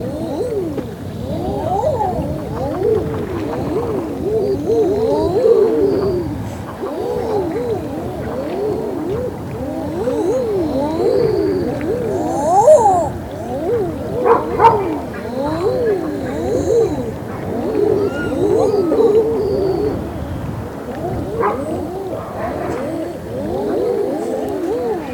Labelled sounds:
Common Eider (Somateria mollissima)
- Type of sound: call, song
- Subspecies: borealis
- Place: Longyearbyen, Svalbard, Norway
- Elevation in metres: 0
- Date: 2022-06-10 17:00